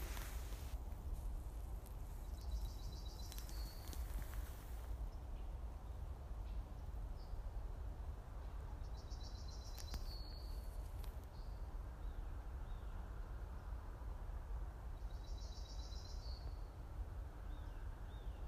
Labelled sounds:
Yellowhammer (Emberiza citrinella)
- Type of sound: call, song
- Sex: male
- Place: Grygov, Olomouc, Olomoucký kraj, Czech Republic
- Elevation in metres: 220
- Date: 2019-02-14 09:00